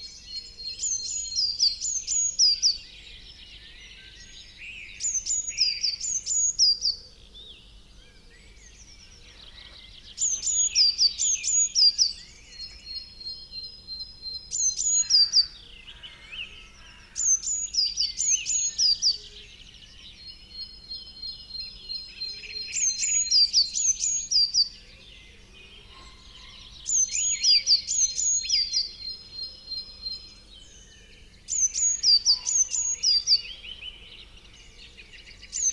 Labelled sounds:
Eurasian Blue Tit (Cyanistes caeruleus)
- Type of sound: call